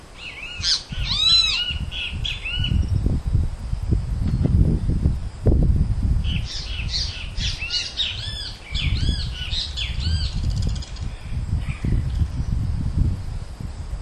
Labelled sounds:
Great Kiskadee (Pitangus sulphuratus)
- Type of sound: song
- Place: Trilha do Talha-Mar, PARNA Lagoa do Peixe, Tavares, Rio Grande do Sul, Brazil
- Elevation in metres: 0
- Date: 2013-10-25 12:00